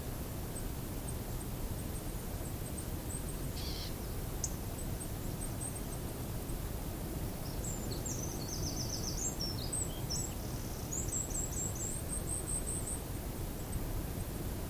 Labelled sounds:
Eurasian Reed Warbler (Acrocephalus scirpaceus)
- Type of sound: call